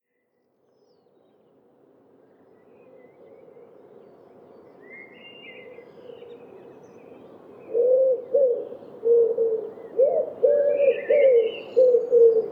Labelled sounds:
Common Wood Pigeon (Columba palumbus)
- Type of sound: song
- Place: Arnhem, Arnhem, Gelderland, Netherlands
- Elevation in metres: 10
- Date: 2019-05-05 05:15